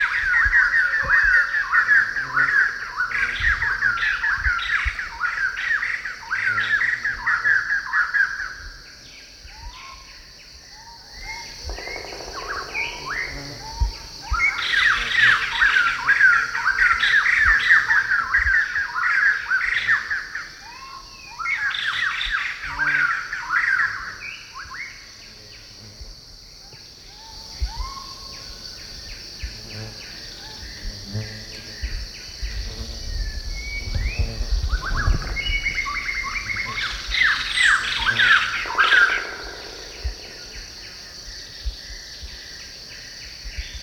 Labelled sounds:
White-crested Laughingthrush (Garrulax leucolophus)
- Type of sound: call
- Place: Boeng Char, Sambour, Kratié Province, Cambodia
- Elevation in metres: 60
- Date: 2018-05-12 08:00